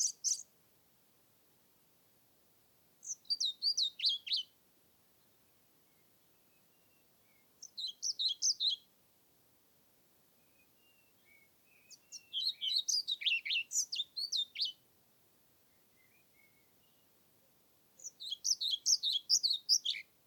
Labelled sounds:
European Pied Flycatcher (Ficedula hypoleuca)
- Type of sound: song